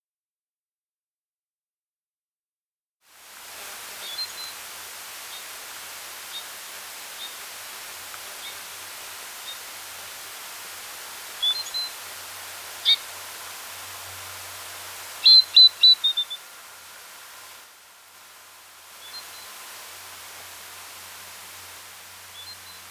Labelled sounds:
Yellow Chat (Epthianura crocea)
- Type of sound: song
- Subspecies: macgregori
- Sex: male
- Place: Port Alma, Rockhampton Regional, Queensland, Australia
- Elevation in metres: 0
- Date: 2019-12-16 07:00
- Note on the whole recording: Early morning , song from adult males while sitting on top of low shrubs in salt fields with scattered scant low shrubs. Very dry, hot and windy. Apology for the background noise. Large trucks and machinery were operating in the vicinity